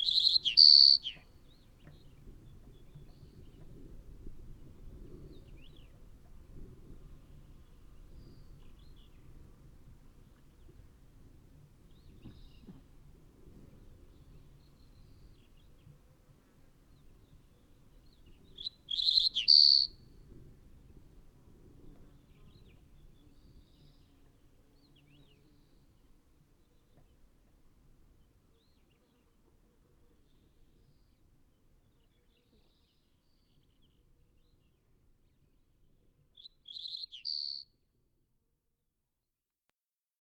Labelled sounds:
Cinereous Bunting (Emberiza cineracea)
- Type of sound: song